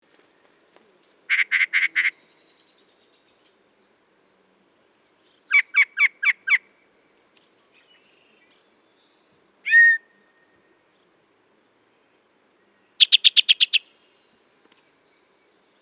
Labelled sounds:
Yellow-breasted Chat (Icteria virens)
- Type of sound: song
- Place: Harney County, Oregon, United States
- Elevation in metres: 1300
- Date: 2014-05-25 14:40
- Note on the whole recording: Same bird as XC179916